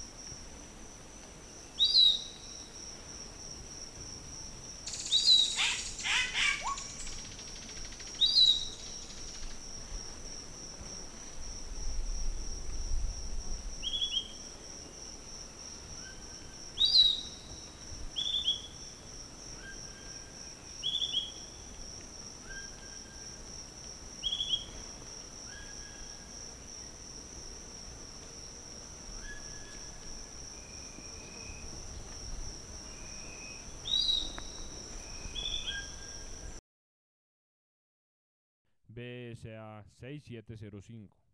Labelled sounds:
Piratic Flycatcher (Legatus leucophaius)